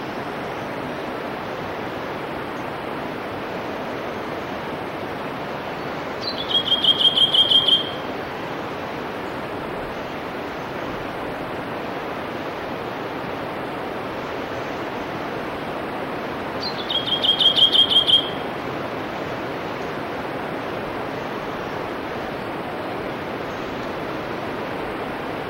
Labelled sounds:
Slaty Robin (Peneothello cyanus)
- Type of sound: song